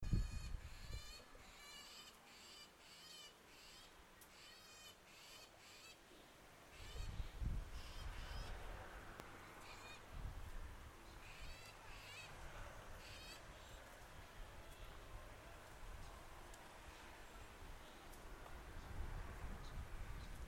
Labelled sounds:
Great Grey Shrike (Lanius excubitor)
- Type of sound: call
- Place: Djerba (near سدويكش), Djerba - Ajim, Médenine, Tunisia
- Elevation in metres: 40
- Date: 2019-08-23 08:00